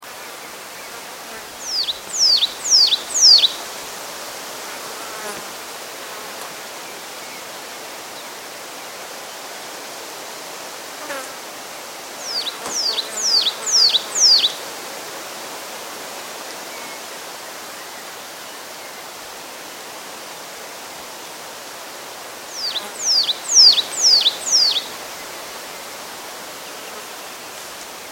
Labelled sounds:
Golden-breasted Bunting (Emberiza flaviventris)
- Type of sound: song
- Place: Kruger National Park, Mopani, Limpopo, South Africa
- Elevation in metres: 460
- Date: 2013-03-05 08:00
- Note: Recording cut and amplified